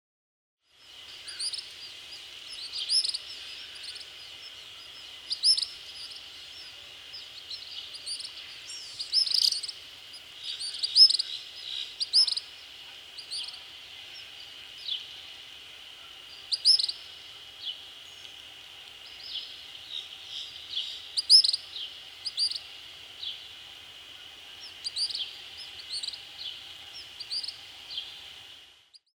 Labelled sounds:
Grey Kingbird (Tyrannus dominicensis)
- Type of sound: call
- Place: University of Miami (near Coral Gables), Miami-Dade County, Florida, United States
- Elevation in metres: 0
- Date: 2014-07-12 09:25